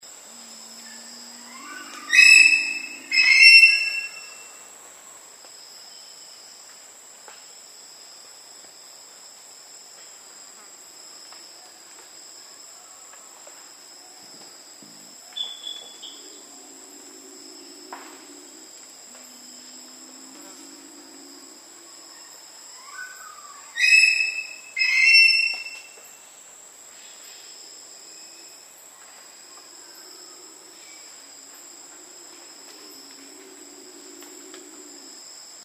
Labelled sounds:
Dusky Megapode (Megapodius freycinet)
- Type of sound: song
- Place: Central Weda, Central Halmahera Regency, North Maluku, Indonesia
- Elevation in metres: 100
- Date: 2016-10-12 08:30